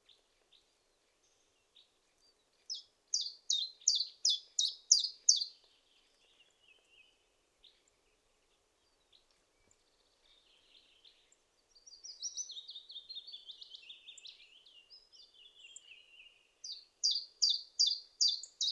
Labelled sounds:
Common Chiffchaff (Phylloscopus collybita)
- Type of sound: song